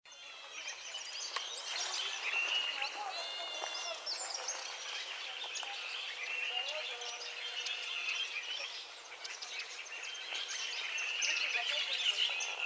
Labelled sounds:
Reunion Bulbul (Hypsipetes borbonicus)
- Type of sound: call, song
- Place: Roche Ecrite trail, Reunion NP, France
- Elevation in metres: 1400
- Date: 2007-11-12 13:40
- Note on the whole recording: Calls and song from a group downslope